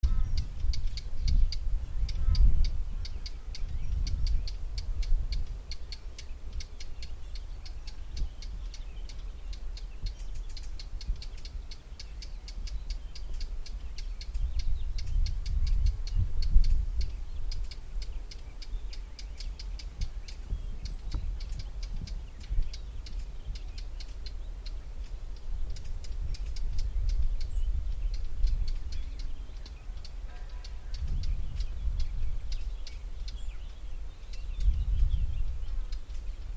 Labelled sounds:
Eurasian Blackcap (Sylvia atricapilla)
- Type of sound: call
- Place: lora del río, sevilla, andalucía, Spain
- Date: 2014-11-01